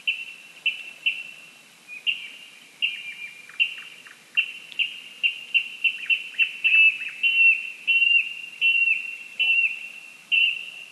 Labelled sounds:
Water Rail (Rallus aquaticus)
- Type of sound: song